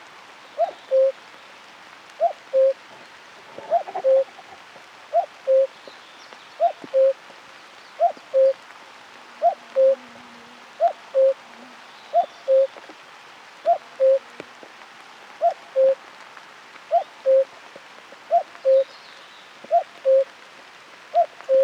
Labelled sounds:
Common Cuckoo (Cuculus canorus)
- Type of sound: song
- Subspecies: canorus
- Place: Kuligow, Mazowieckie region, Poland
- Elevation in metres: 90
- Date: 2012-05-12 10:58
- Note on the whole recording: recording made during light rain, hence some rain noise in the otherwise nice recording